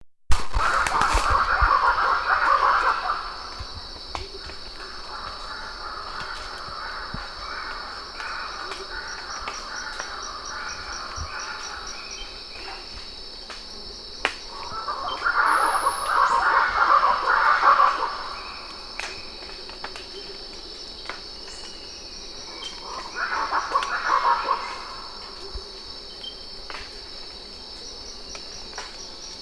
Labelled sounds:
Little Chachalaca (Ortalis motmot)
- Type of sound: song
- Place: Caracaraí, Roraima, Brazil
- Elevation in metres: 100
- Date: 2016-01-20 06:30